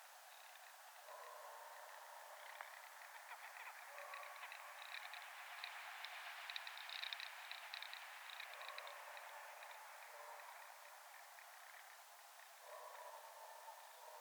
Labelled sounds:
Garganey (Spatula querquedula)
- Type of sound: nocturnal flight call
- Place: Osona (near Prats de Lluçanès), Barcelona, Catalunya, Spain
- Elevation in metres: 700
- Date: 2021-04-01 03:51